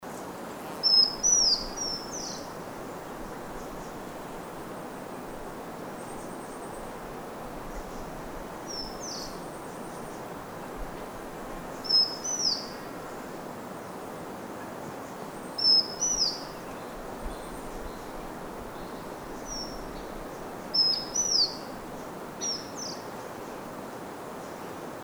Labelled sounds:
Taiwan Fulvetta (Fulvetta formosana)
- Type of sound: song
- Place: Alishan Township, Chiayi County, Taiwan
- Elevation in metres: 3200
- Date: 2012-06-28 09:30